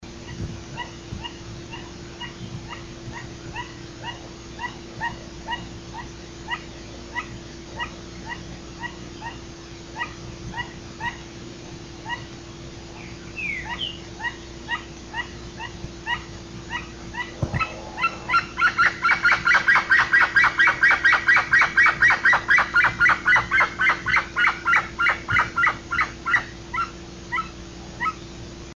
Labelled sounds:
Crested Guan (Penelope purpurascens)
- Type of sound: call
- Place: Pozo del Pato, Peru
- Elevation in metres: 700
- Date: 2007-12-12 14:00